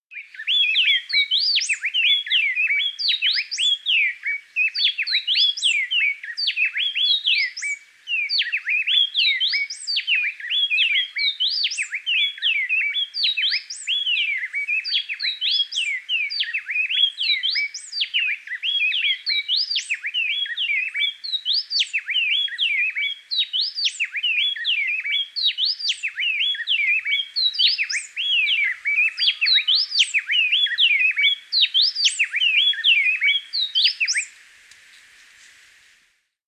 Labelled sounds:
Inca Wren (Pheugopedius eisenmanni)